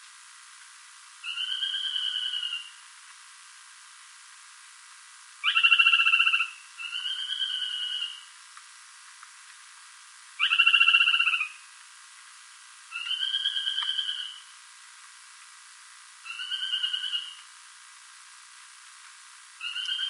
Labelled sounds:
Narino Tapaculo (Scytalopus vicinior)